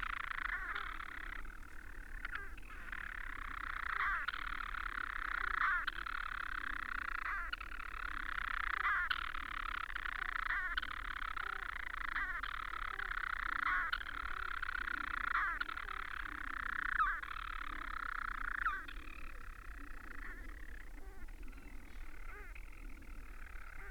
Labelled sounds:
European Storm Petrel (Hydrobates pelagicus)
- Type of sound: song